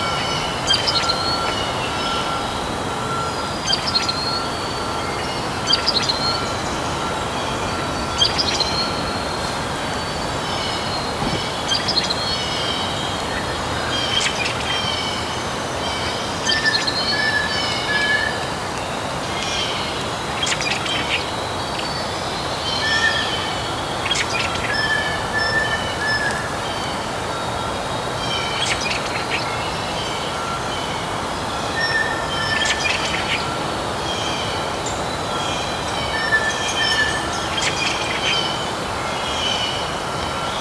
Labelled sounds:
Rusty Blackbird (Euphagus carolinus)
- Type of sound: song
- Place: Hawk Rise Sanctuary (near Linden), Union County, New Jersey, United States
- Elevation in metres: 0
- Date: 2020-04-24 07:00
- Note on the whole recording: Hardwood forest